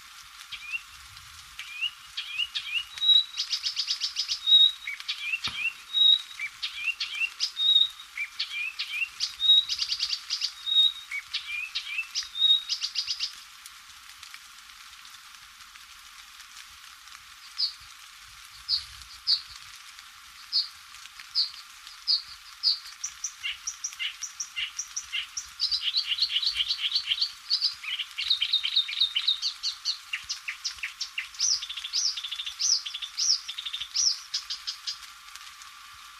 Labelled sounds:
Blyth's Reed Warbler (Acrocephalus dumetorum)
- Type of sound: song